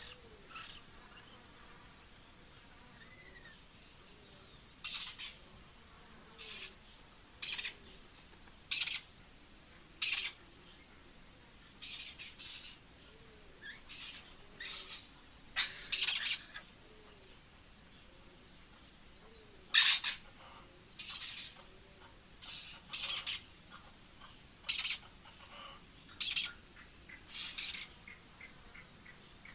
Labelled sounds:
Lesser Kestrel (Falco naumanni)